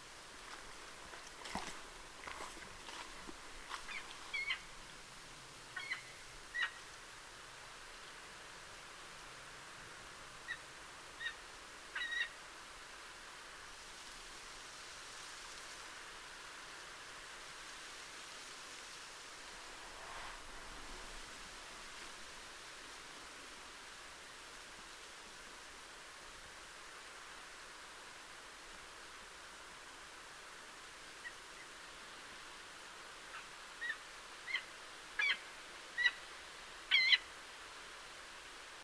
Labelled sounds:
Peregrine Falcon (Falco peregrinus)
- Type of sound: call